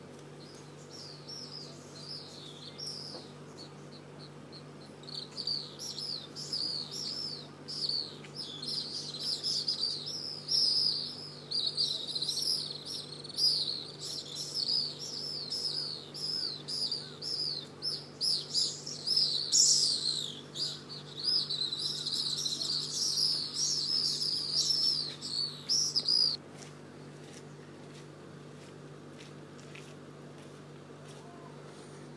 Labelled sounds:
Pacific Swift (Apus pacificus)